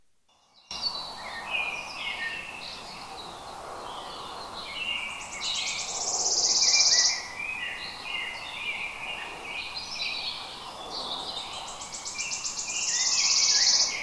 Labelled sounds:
Wood Warbler (Phylloscopus sibilatrix)
- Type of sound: song
- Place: Skövde, Skövde Municipality, Västra Götaland County, Sweden
- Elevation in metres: 260
- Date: 2023-05-22 05:30